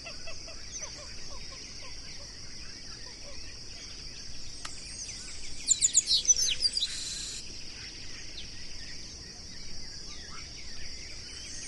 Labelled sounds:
Chestnut-capped Blackbird (Chrysomus ruficapillus)
- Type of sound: song